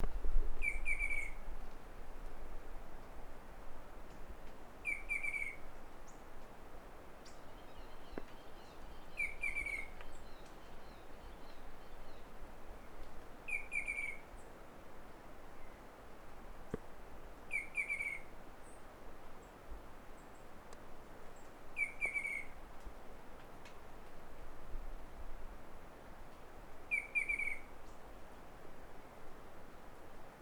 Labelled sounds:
Equatorial Antpitta (Grallaria saturata)
- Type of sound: song
- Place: Reserva Yanacocha, Volcan Pichincha, Pichincha, Ecuador
- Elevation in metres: 3500
- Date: 2011-04-24 09:17
- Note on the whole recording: BIrd skulking in low underbrush just off the Inca Trail